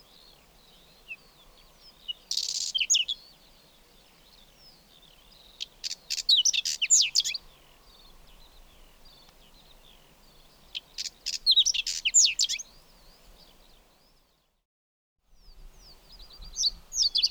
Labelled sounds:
Whinchat (Saxicola rubetra)
- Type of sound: song